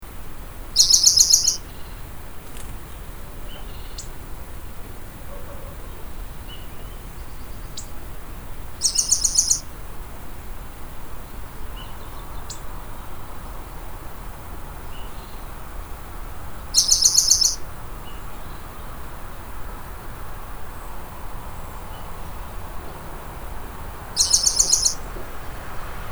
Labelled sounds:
Spotted Towhee (Pipilo maculatus)
- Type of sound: song
- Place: UBC campus, north shore, Vancouver, BC, Canada
- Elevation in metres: 50
- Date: 2009-07-27 7:00